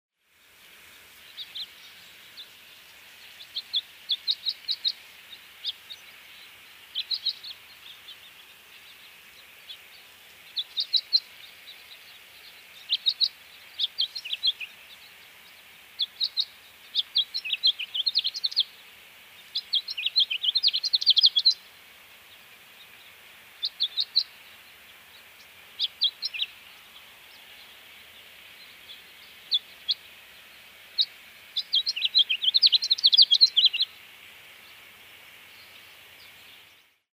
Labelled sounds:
House Finch (Haemorhous mexicanus)
- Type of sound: song
- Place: Tijuana Slough NWR, trail from south end of 5th street, Imperial Beach, California, United States
- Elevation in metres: 0
- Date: 2012-02-14 10:04